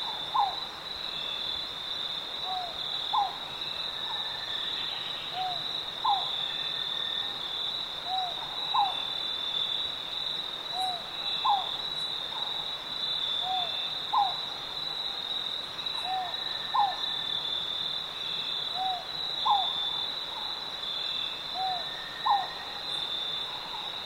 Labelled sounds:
Luzon Hawk-Owl (Ninox philippensis)
- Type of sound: song